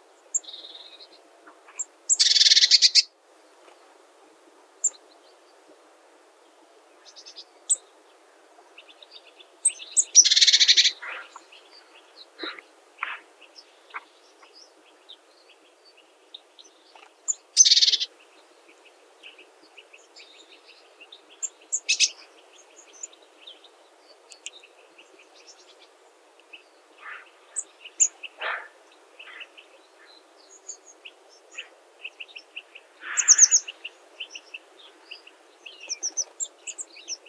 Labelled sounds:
Eurasian Blue Tit (Cyanistes caeruleus)
- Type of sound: call